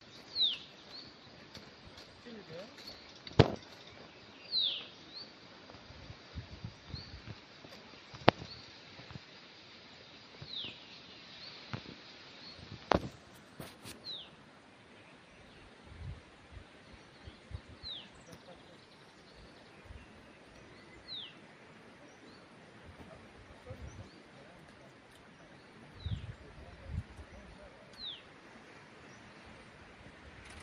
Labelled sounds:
Purple-throated Cuckooshrike (Campephaga quiscalina)
- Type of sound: song
- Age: adult
- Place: Endoro cave trail, Karatu, NCA, Tanzania
- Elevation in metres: 1600
- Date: 2022-12-13 9:35